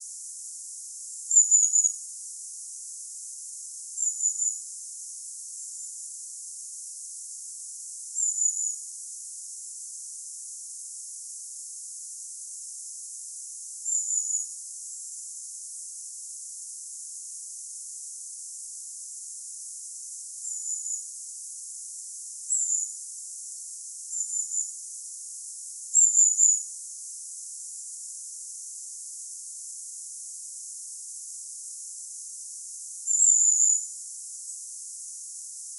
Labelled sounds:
Long-tailed Tit (Aegithalos caudatus)
- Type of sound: call
- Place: Augsburg, Lech km 47, 0--km 50, 4, Germany
- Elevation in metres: 500
- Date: 2013-09-21 17:00
- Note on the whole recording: in mixed forest with high rate of bushes - sound was trapped